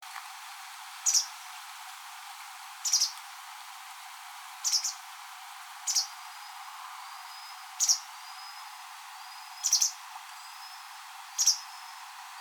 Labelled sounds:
White Wagtail (Motacilla alba)
- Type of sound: call
- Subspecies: alba
- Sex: male
- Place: Cheboksary, gorod Cheboksary, Республика Чувашская - Чувашия, Russian Federation
- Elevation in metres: 190
- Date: 2014-07-17 13:00